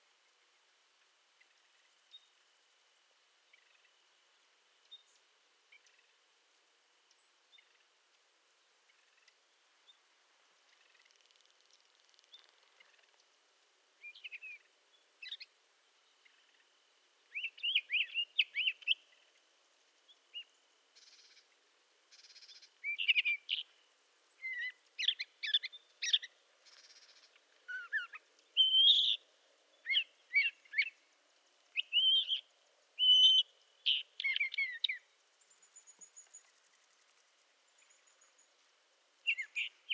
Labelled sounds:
Crissal Thrasher (Toxostoma crissale)
- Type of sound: song